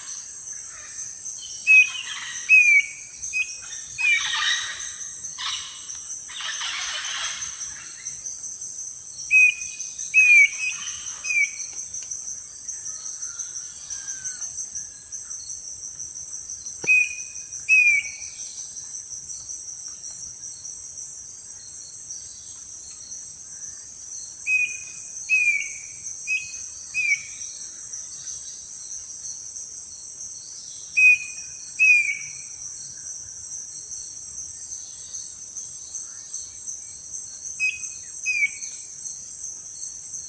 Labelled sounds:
Chestnut-backed Antbird (Poliocrania exsul)
- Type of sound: song